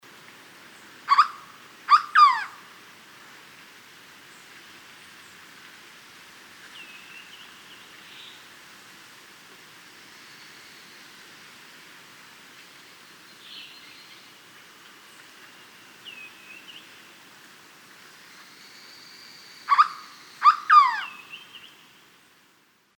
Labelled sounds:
Hooded Berryeater (Carpornis cucullata)
- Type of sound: song
- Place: Parque Estadual Intervales. Barra Grande, Brazil
- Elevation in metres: 800
- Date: 2003-10-30 10:41